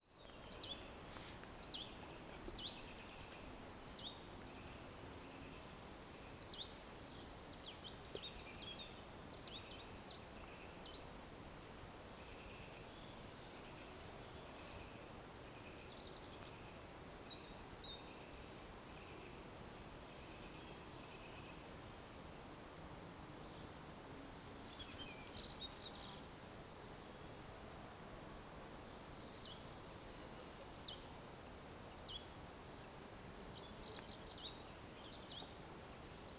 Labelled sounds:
Common Chiffchaff (Phylloscopus collybita)
- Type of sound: call, song
- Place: Naturpark Stromberg-Heuchelberg, Baden-Württemberg, Germany
- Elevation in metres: 300
- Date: 2017-04-09 15:59
- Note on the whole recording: Sweeoo call. Common Chiffchaff (Phylloscopus collybita) sweeoo calls 2017